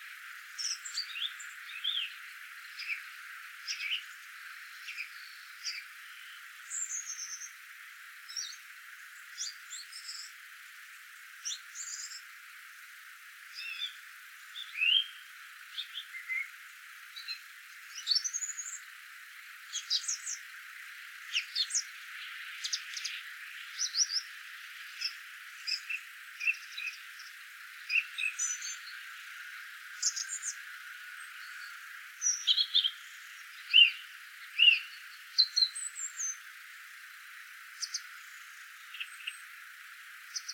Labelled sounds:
Song Thrush (Turdus philomelos)
- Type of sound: song